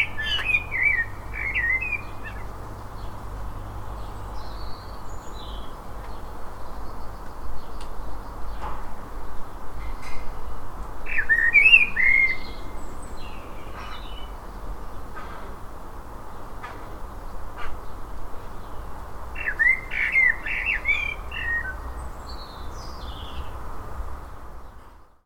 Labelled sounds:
Common Blackbird (Turdus merula)
- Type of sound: song